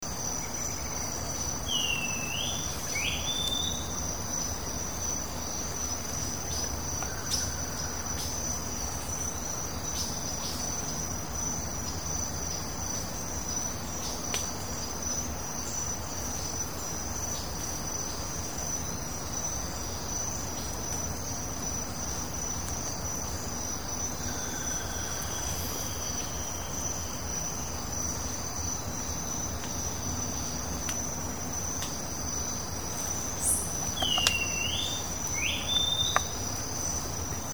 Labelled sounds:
Russet-winged Schiffornis (Schiffornis stenorhyncha)
- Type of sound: song
- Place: Hacienda Guáquira, San Felipe, Yaracuy, Venezuela
- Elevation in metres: 130
- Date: 2016-11-16 06:41
- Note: Interior del bosque húmedo